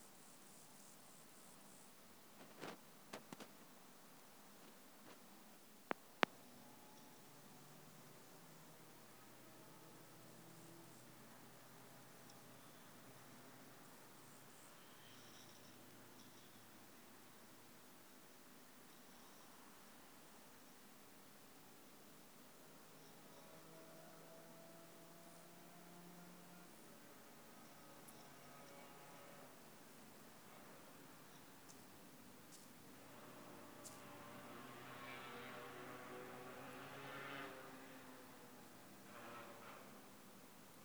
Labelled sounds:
Chorthippus mollis
- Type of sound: calling song